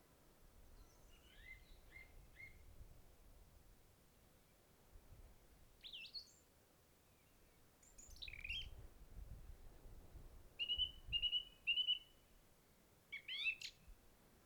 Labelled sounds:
Song Thrush (Turdus philomelos)